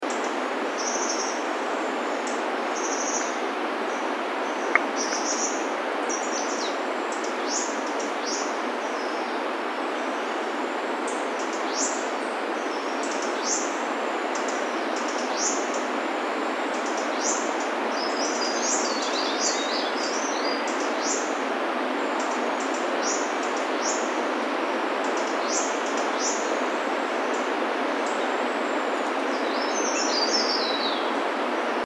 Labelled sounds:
Blood-breasted Flowerpecker (Dicaeum sanguinolentum)
- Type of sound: call
- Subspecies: sanguinolentum
- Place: Gunung Gede National Park, Java, Indonesia
- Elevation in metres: 1800
- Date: 2012-11-05 08:30